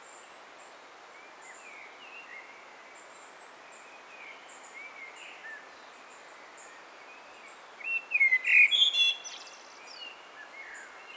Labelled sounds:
Common Blackbird (Turdus merula)
- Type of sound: song